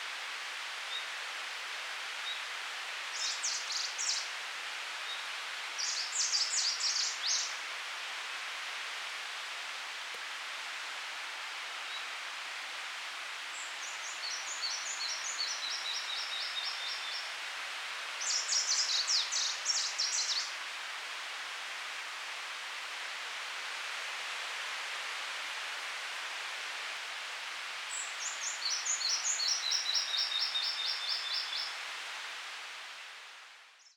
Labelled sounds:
Red-breasted Flycatcher (Ficedula parva)
- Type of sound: song